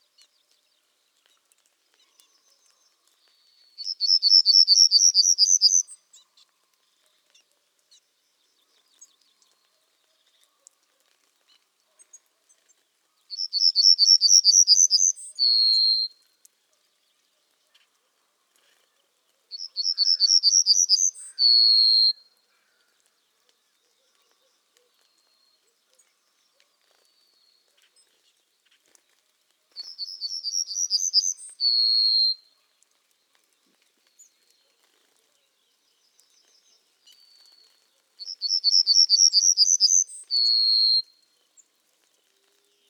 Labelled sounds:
Pine Bunting (Emberiza leucocephalos)
- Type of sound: song